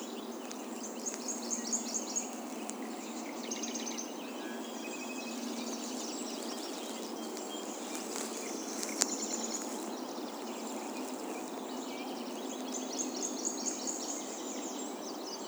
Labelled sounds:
Prothonotary Warbler (Protonotaria citrea)
- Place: Fort Snelling Unorganized Territory (near Bloomington), Hennepin County, Minnesota, United States
- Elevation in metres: 220
- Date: 2023-06-24 06:00